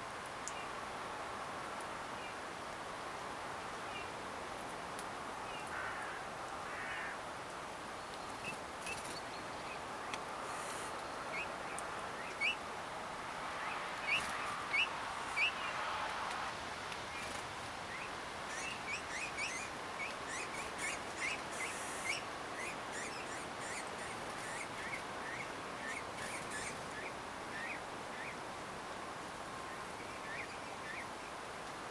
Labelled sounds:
Eurasian Bullfinch (Pyrrhula pyrrhula)
- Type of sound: call